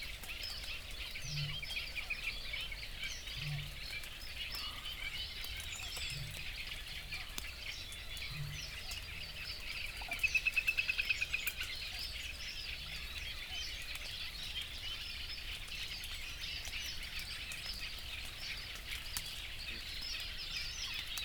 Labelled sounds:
Eurasian Bittern (Botaurus stellaris)
- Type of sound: song